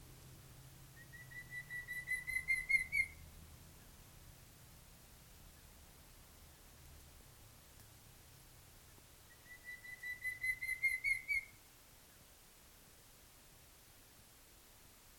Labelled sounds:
Speckle-breasted Antpitta (Cryptopezus nattereri)
- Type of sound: song
- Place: KM12, Agulhas Negras road, Parque Nacional Itatiaia, Rio de Janeiro state, Brazil
- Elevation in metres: 2350
- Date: 2012-03-18 16:02
- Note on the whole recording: After playback. Distance to mic. 7m. >20min after playback